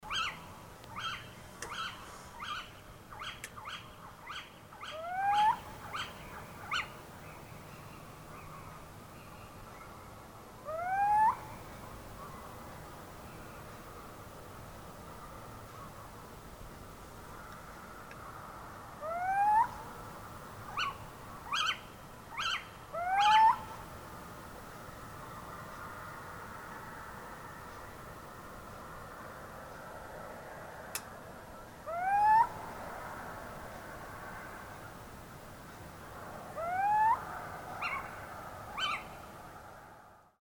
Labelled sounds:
Little Owl (Athene noctua)
- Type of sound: call, song
- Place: Zalk, Overijssel, Netherlands
- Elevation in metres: 0
- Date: 2017-04-08 22:45